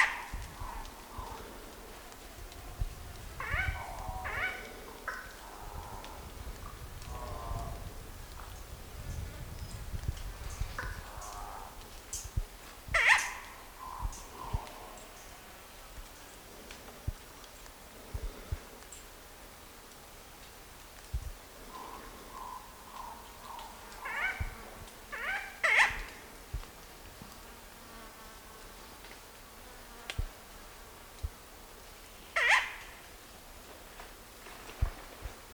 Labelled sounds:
Cuban Green Woodpecker (Xiphidiopicus percussus)
- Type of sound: call